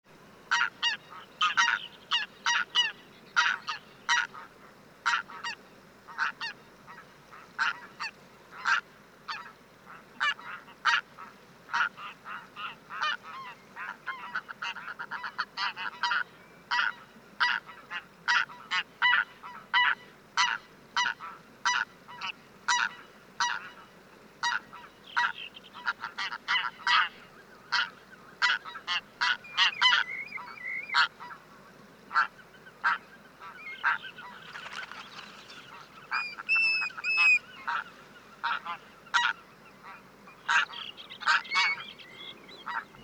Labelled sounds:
Greylag Goose (Anser anser)
- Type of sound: call
- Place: Stöng, Mývatn, Iceland
- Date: 2011-05-30 18:29